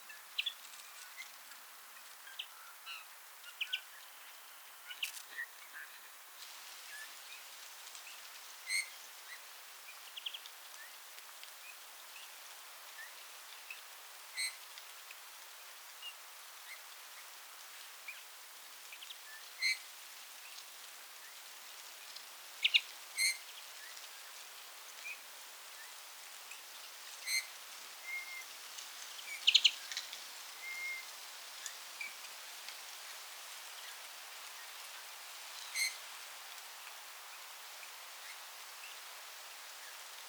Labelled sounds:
Eurasian Bullfinch (Pyrrhula pyrrhula)
- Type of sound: song